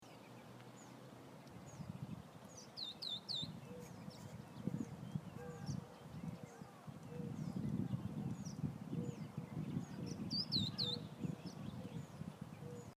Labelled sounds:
Verdin (Auriparus flaviceps)
- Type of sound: song
- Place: West Wetlands Park, Yuma, Yuma County, Arizona, United States
- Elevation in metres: 40
- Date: 2016-05-08 14:00
- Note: Typical song from a bird about 15' from me foraging in a palo verde